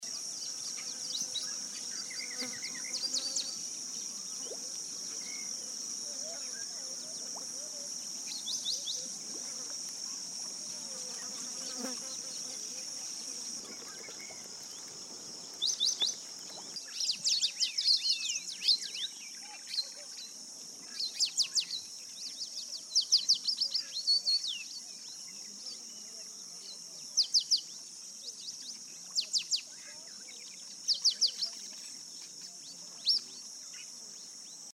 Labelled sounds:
African Pied Wagtail (Motacilla aguimp)
- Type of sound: call
- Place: Mphoza, Nkhata Bay, Northern Region, Malawi
- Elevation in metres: 480
- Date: 2019-10-08 08:00
- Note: There were three birds going crazy. I think it was some kind of dispute